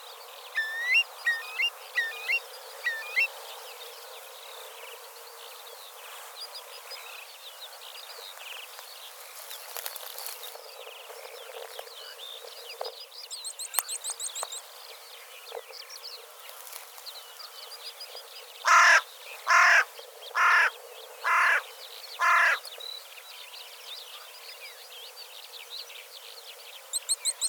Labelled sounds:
Eurasian Curlew (Numenius arquata)
- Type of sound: call